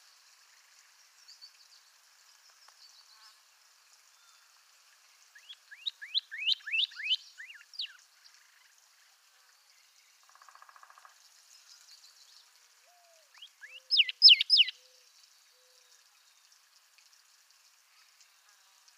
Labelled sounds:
Pyrrhuloxia (Cardinalis sinuatus)
- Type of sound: song